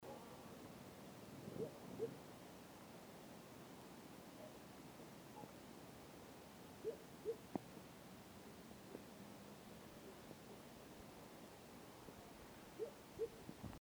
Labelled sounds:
Lesson's Motmot (Momotus lessonii)
- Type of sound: song
- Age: adult
- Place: Alto Barrantes, Calle Varela, San Ramón, Provincia de Alajuela, Costa Rica
- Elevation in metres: 1200
- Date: 2020-02-25 09:30